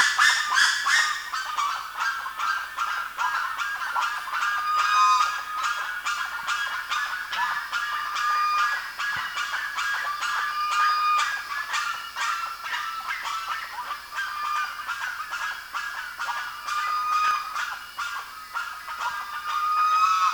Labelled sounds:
Cauca Guan (Penelope perspicax)